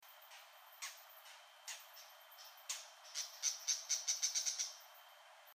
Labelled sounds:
Lineated Foliage-gleaner (Syndactyla subalaris)
- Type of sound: song
- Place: Huila: Finca Merenberg, Colombia
- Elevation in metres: 2300
- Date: 2017-09-02 18:00